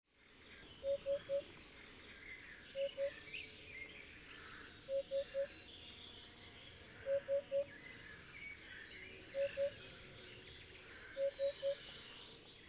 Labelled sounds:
Eurasian Hoopoe (Upupa epops)
- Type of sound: song
- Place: Biebrza NP, Poland
- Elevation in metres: 170
- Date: 2016-05-14 05:38